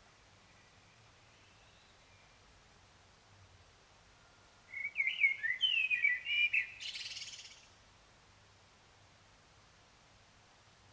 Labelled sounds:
Common Blackbird (Turdus merula)
- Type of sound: song